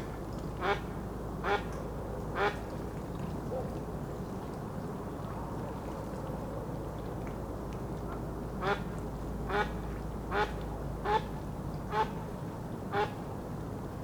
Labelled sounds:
Mallard (Anas platyrhynchos)
- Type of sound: call